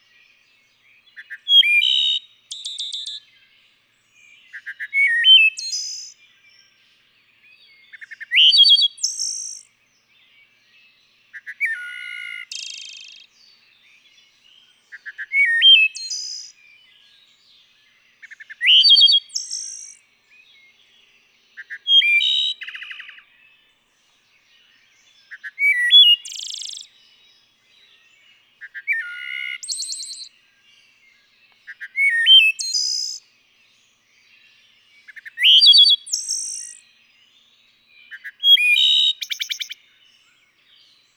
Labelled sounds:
Wood Thrush (Hylocichla mustelina)
- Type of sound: dawn song